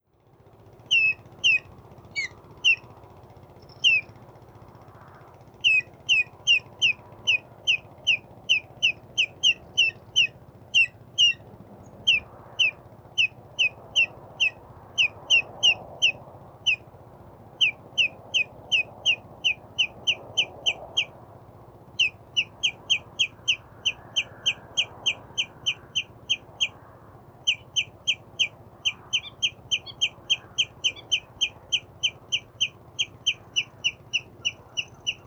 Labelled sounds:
Common Redshank (Tringa totanus)
- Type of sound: alarm call
- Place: Moncarapacho, Olhão, Faro District, Portugal
- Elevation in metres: 0
- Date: 2020-11-21 07:30